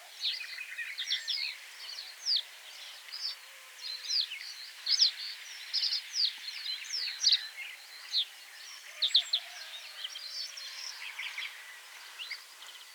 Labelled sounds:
Common Reed Bunting (Emberiza schoeniclus)
- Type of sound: song
- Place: Tiercé, Maine-et-Loire, Pays de la Loire, France
- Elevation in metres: 20
- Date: 2019-05-25 02:00